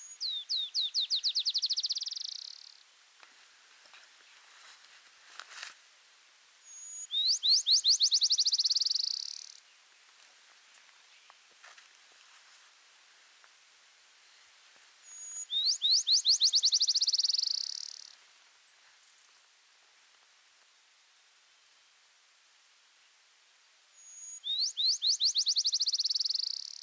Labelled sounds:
Black-chinned Sparrow (Spizella atrogularis)
- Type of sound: song